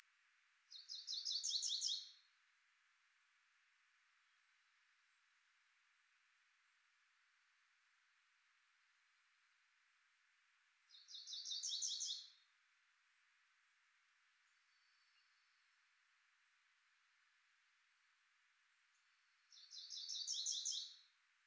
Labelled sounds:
MacGillivray's Warbler (Geothlypis tolmiei)
- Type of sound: song
- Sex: male
- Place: Conrad, Yukon, Canada
- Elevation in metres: 700
- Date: 2021-07-01 05:30